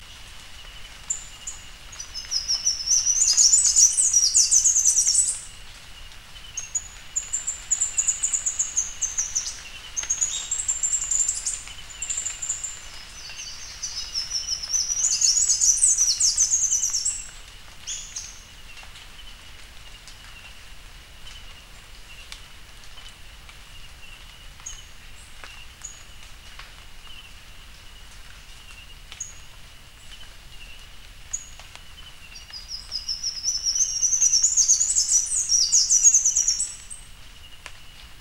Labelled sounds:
Three-striped Warbler (Basileuterus tristriatus)
- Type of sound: song
- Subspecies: bessereri
- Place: Sierra de Aroa, Yaracuy 1400 -, Venezuela
- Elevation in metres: 1650
- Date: 2003-07-24 08:15